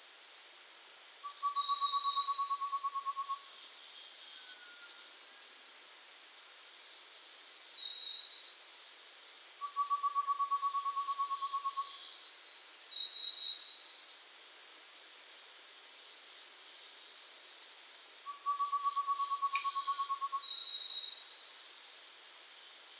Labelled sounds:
Amazonian Pygmy Owl (Glaucidium hardyi)
- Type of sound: song